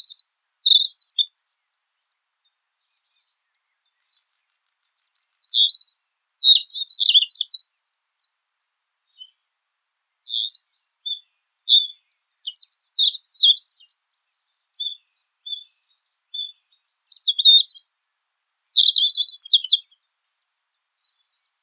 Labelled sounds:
European Robin (Erithacus rubecula)
- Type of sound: song